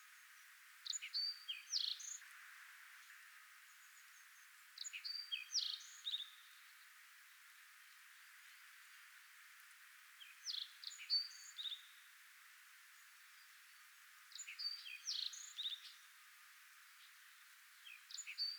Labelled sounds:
Black-faced Bunting (Emberiza spodocephala)
- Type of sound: song